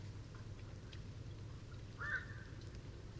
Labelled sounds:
Black-crowned Night Heron (Nycticorax nycticorax)
- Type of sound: nocturnal flight call
- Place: Saint-Junien, Haute-Vienne, Nouvelle-Aquitaine, France
- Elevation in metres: 220
- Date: 2021-10-26 02:45